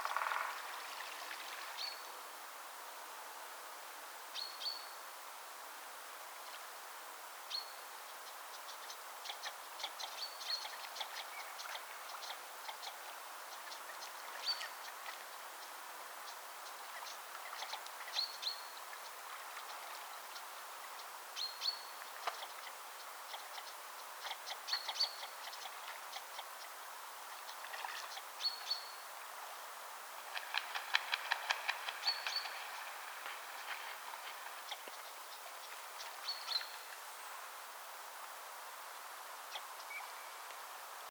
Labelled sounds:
Northern Shoveler (Spatula clypeata)
- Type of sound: song